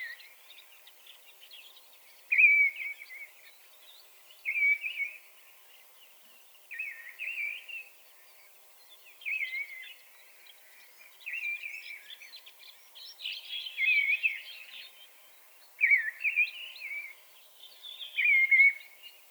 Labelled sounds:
Mistle Thrush (Turdus viscivorus)
- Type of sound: song